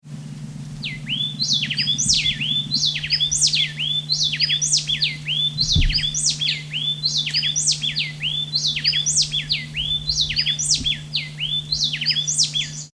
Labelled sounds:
Happy Wren (Pheugopedius felix)
- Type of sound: duet, song
- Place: Estacion biologica de Chamela, Jalisco, Mexico
- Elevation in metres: 45
- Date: 2010-05-29 15:00
- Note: unseen birds duetting close by in thick undergrowth; dry season